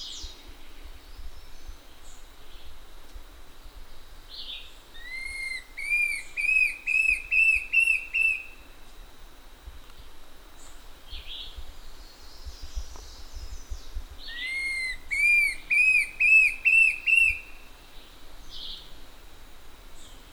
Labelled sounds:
Tufted Antshrike (Mackenziaena severa)
- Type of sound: song